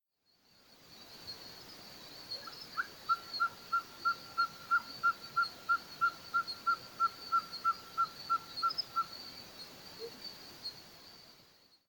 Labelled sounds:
Ferruginous Pygmy Owl (Glaucidium brasilianum)
- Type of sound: song
- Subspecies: brasilianum
- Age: adult
- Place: Fachinal, departamento Capital, Misiones, Argentina
- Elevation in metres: 170
- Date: 2020-05-30 18:30
- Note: Un individuo vocalizando, estrato medio, borde de selva, selva en galería, rodeada de campos, zona utilizada para ganadería